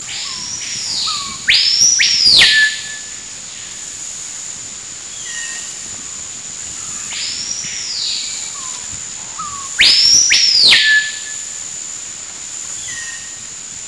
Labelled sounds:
Screaming Piha (Lipaugus vociferans)
- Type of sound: song
- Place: Rio Grande area, Bolivar, Venezuela
- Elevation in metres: 100
- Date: 1994-02-13
- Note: ID certainty 100%. (Archiv. tape 7 side A track 3 seq. A)